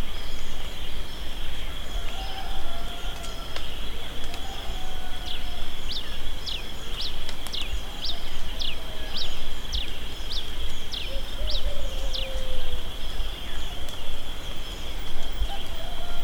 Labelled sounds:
Red Pileated Finch (Coryphospingus cucullatus)
- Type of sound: song